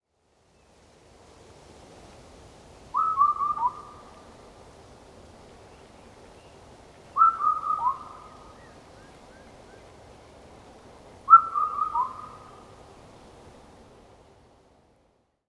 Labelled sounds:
Indian Cuckoo (Cuculus micropterus)
- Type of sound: song
- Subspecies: micropterus
- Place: Haiwan Forest Park, Fengxian, Shanghai, China
- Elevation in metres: 0
- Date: 2023-05-21 08:57